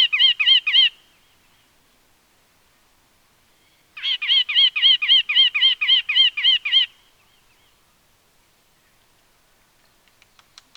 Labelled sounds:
Algerian Nuthatch (Sitta ledanti)
- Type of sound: song